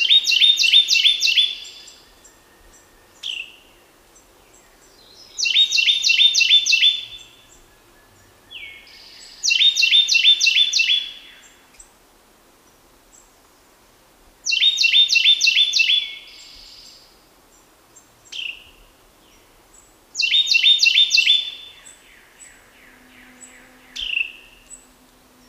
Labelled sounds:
Carolina Wren (Thryothorus ludovicianus)
- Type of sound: song